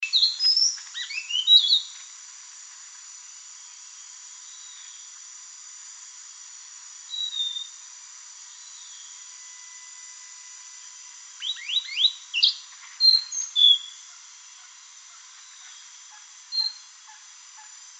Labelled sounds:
Little Slaty Flycatcher (Ficedula basilanica)
- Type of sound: song
- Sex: male
- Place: PICOP, Bislig, Mindanao, Philippines
- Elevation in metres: 160
- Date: 2016-05-30 11:00
- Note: Aggressive song given in response to playback